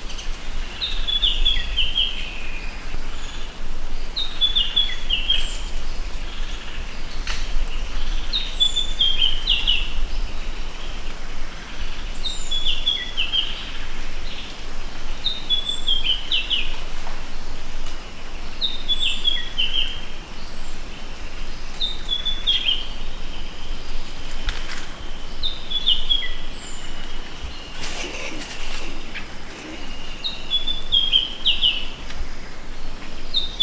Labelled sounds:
Sharpe's Akalat (Sheppardia sharpei)
- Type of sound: song